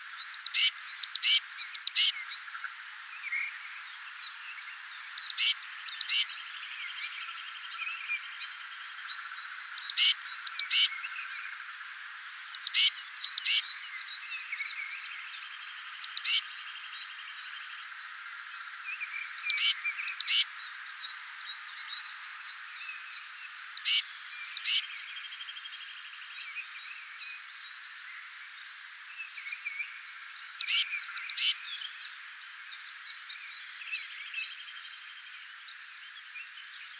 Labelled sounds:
Great Tit (Parus major)
- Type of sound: call